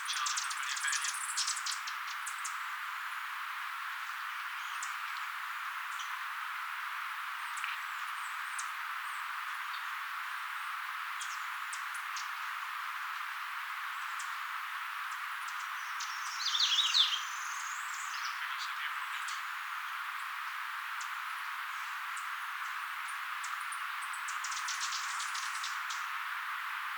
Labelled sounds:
Ashy-throated Bush Tanager (Chlorospingus canigularis)
- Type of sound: song